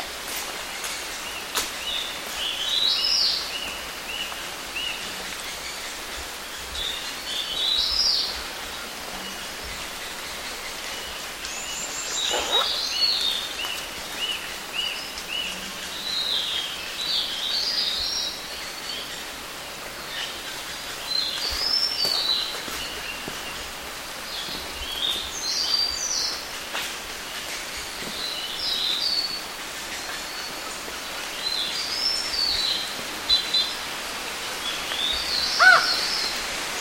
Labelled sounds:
Spot-tailed Sparrowhawk (Accipiter trinotatus)
- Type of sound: call